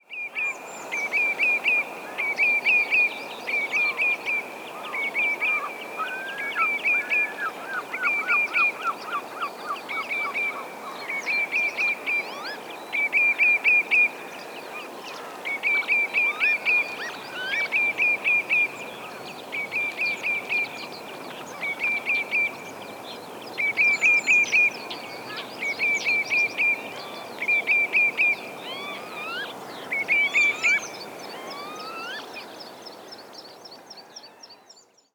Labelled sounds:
Common Redshank (Tringa totanus)
- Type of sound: alarm call
- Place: Viikki-Vanhankaupunginlahti, Helsinki, Uusimaa, Finland
- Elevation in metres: 0
- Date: 2022-05-01 07:40